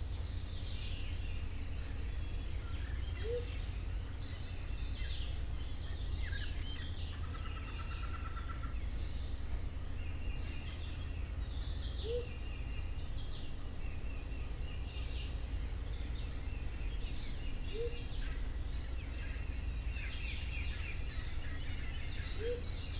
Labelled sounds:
Whooping Motmot (Momotus subrufescens)
- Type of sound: song